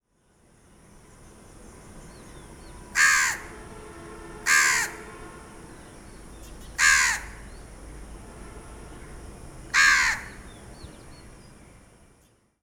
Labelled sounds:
House Crow (Corvus splendens)
- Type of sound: call
- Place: Bogra Sadar Upazila (near Bogra), Bogra, Rajshahi Division, Bangladesh
- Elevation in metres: 10
- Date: 2015-06-15 05:30